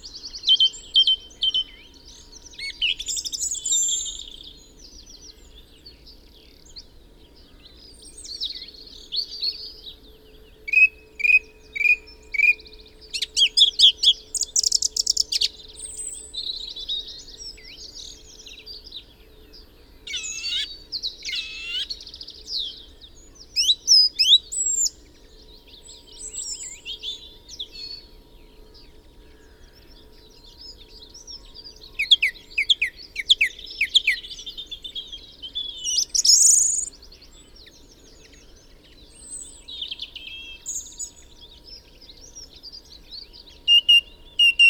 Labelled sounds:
Song Thrush (Turdus philomelos)
- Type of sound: song